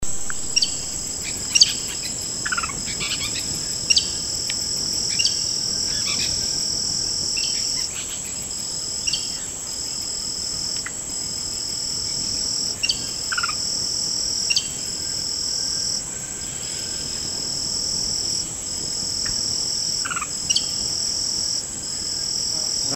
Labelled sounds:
Many-banded Aracari (Pteroglossus pluricinctus)
- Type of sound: call
- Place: San Lorenzo, Loreto, Peru
- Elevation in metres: 160
- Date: 2013-06-21 09:00